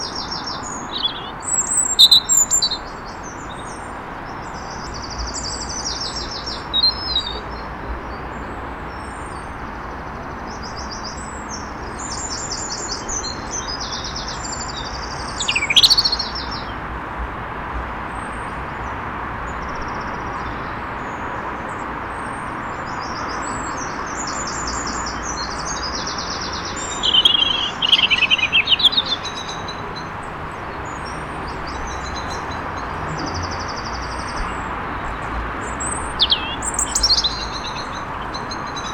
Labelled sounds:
European Robin (Erithacus rubecula)
- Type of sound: song
- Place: Norwich, Norfolk, England, United Kingdom
- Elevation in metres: 10
- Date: 2017-04-04 07:30